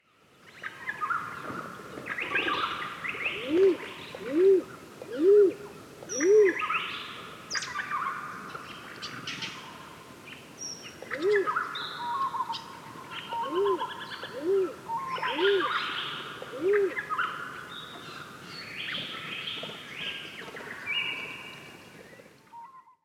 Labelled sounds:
Crested Pigeon (Ocyphaps lophotes)
- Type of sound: song
- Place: The Pilliga, New South Wales, Australia
- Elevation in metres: 320
- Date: 2020-06-29 08:00